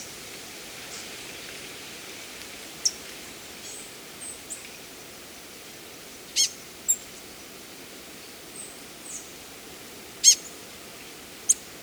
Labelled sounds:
Rufous-headed Tanager (Hemithraupis ruficapilla)
- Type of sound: call